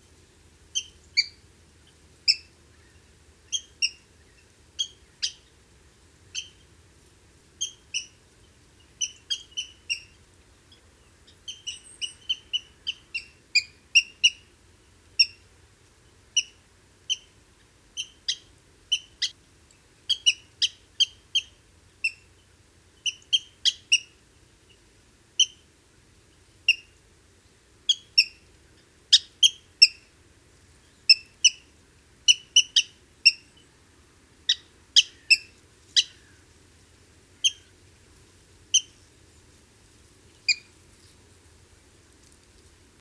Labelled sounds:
Water Rail (Rallus aquaticus)